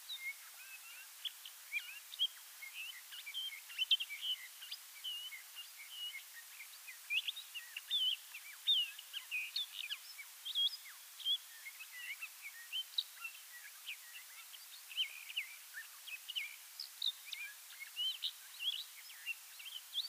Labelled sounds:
Grey Thrasher (Toxostoma cinereum)
- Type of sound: song